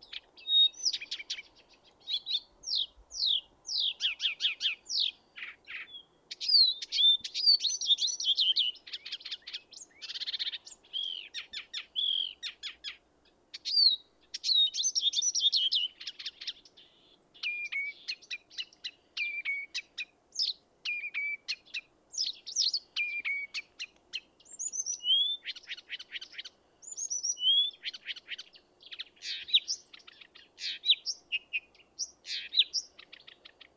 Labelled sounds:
Blyth's Reed Warbler (Acrocephalus dumetorum)
- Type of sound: song